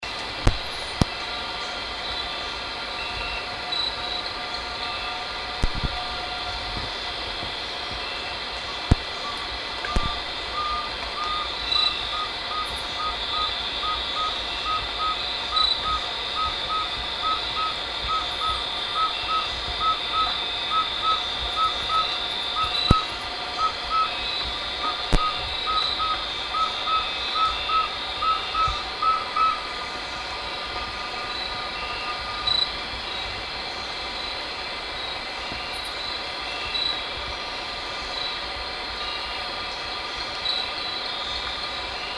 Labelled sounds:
Cloud-forest Pygmy Owl (Glaucidium nubicola)
- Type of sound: song
- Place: Parque Natural Tatama, Colombia
- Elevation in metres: 2400
- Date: 2013-03-26 18:30